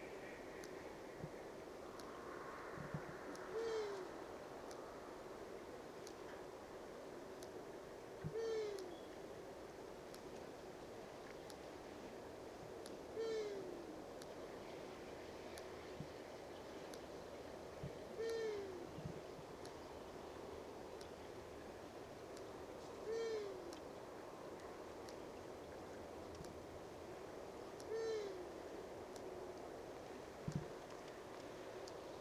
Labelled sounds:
Long-eared Owl (Asio otus)
- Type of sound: song